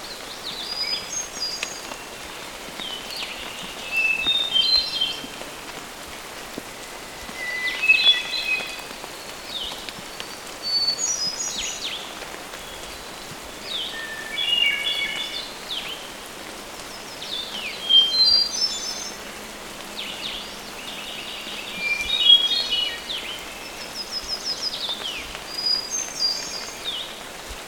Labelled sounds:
Hermit Thrush (Catharus guttatus)
- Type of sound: song